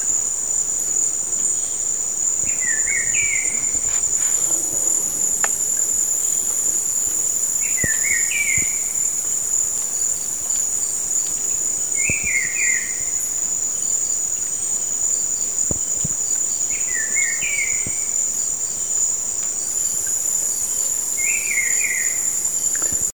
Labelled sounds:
Slate-colored Grosbeak (Saltator grossus)
- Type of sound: song